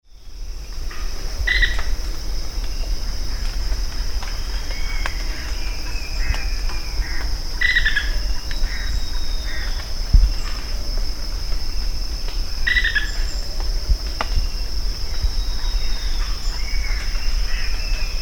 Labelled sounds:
Flammulated Bamboo Tyrant (Hemitriccus flammulatus)
- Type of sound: call?
- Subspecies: flammulatus
- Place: Tipishca Lodge, Madre de Dios, Peru
- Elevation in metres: 150
- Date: 2009-08-02 06:35